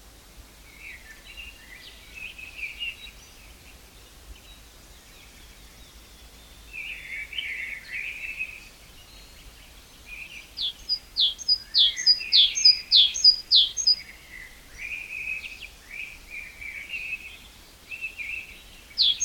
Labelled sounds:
Great Tit (Parus major)
- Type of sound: song